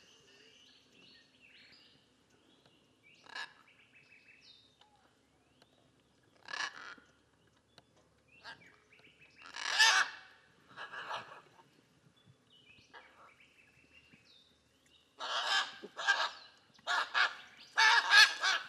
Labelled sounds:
Military Macaw (Ara militaris)
- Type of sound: call